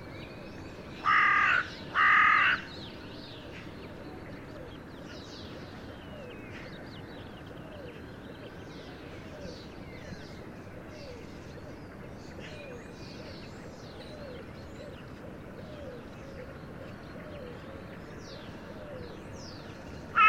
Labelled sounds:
Carrion Crow (Corvus corone)
- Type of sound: call